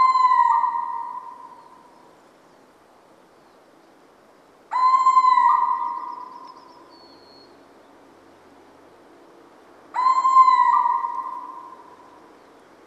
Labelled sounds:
Little Owl (Athene noctua)